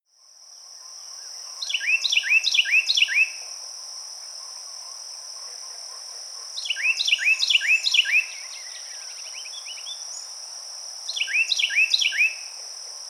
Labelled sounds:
Carolina Wren (Thryothorus ludovicianus)
- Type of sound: song
- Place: Plauche camp, Plaucheville, Avoyelles Parish, Louisiana, United States
- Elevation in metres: 10
- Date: 2017-04-03 10:00
- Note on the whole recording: Field Number: LA2017 JRS 16